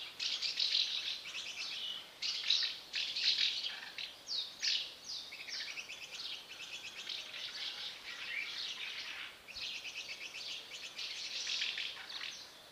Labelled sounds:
Common House Martin (Delichon urbicum)
- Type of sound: song